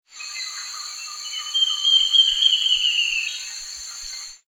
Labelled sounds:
Duida Woodcreeper (Lepidocolaptes duidae)
- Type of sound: song
- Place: ACTS Explornapo, Loreto, Peru
- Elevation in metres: 120
- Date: 2010-07-24 7:30